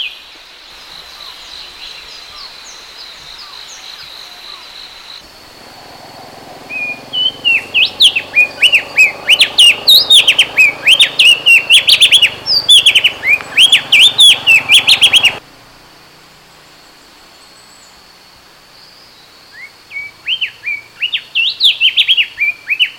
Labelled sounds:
Crested White-eye (Heleia dohertyi)